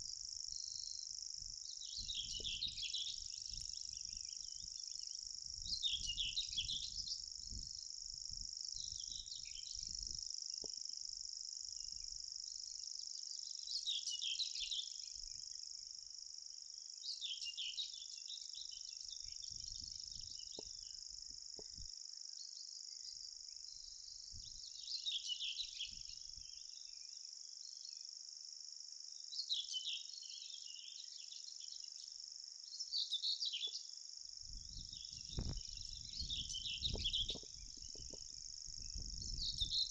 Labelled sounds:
Common Grasshopper Warbler (Locustella naevia)
- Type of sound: song